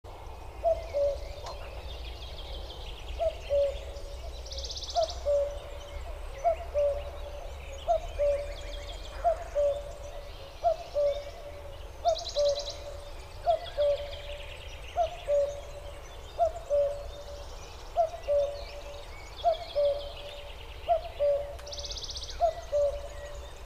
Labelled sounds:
Common Cuckoo (Cuculus canorus)
- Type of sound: song
- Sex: male
- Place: Peña de francia, Salamanca, Castilla y León, Spain
- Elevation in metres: 1500
- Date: 2017-05-03